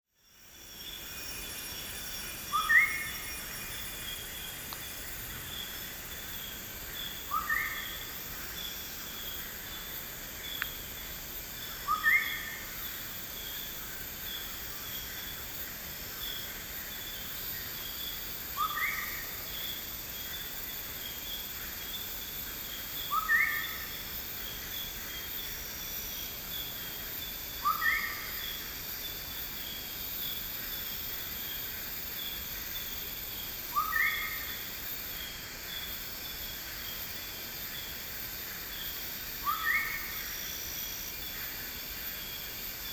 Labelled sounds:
Sunda Scimitar Babbler (Pomatorhinus bornensis)
- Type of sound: call
- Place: Mountain Lodge, Tawau Hills, Sabah, Borneo, Malaysia
- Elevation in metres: 700
- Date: 2019-09-07 12:30